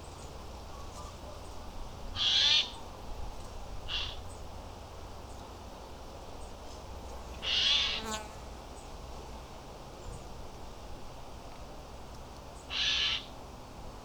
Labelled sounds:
Eurasian Jay (Garrulus glandarius)